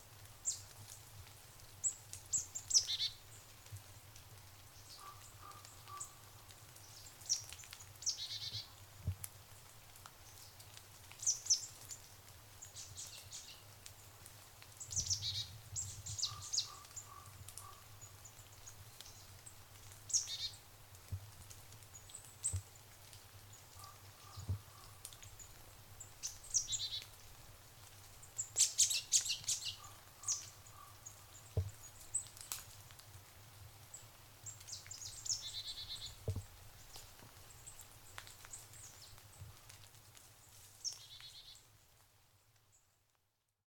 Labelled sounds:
Marsh Tit (Poecile palustris)
- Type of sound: call